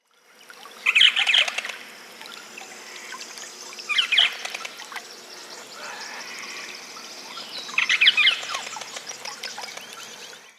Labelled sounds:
Eastern Rosella (Platycercus eximius)
- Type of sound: call
- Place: Goulburn River National Park, New South Wales, Australia
- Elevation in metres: 260
- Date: 2016-07-19 16:30